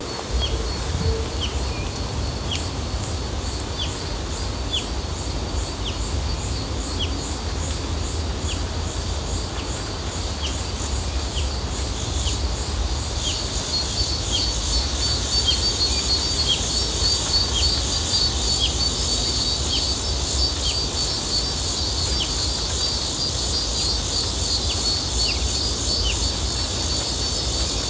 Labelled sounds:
Guianan Tyrannulet (Zimmerius acer)
- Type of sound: call
- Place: RVS Mata do Buraquinho, João Pessoa, Paraíba, Brazil
- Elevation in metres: 20
- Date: 2017-10-06 11:32